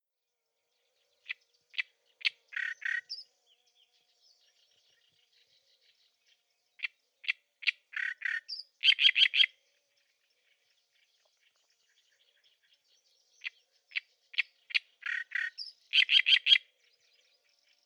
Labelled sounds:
Oriental Reed Warbler (Acrocephalus orientalis)
- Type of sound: song
- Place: Muraviovka Park, Russian Federation
- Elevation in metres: 120
- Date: 2017-06-13 01:00